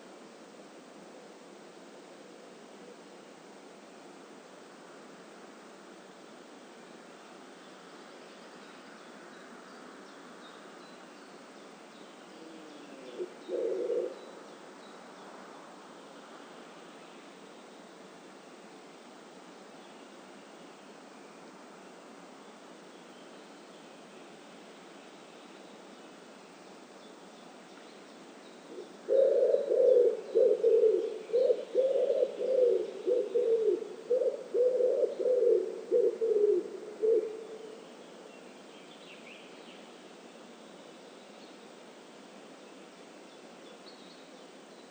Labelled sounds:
Common Wood Pigeon (Columba palumbus)
- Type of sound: song